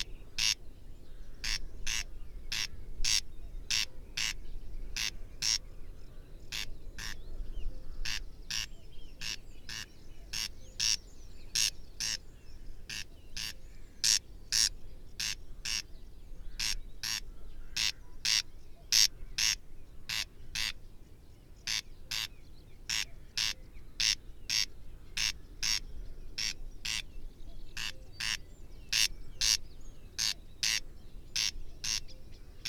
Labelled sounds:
Corn Crake (Crex crex)
- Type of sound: song